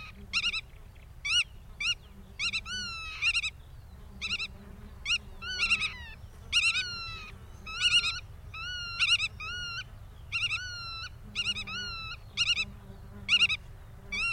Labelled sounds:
Black-tailed Godwit (Limosa limosa)
- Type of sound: alarm call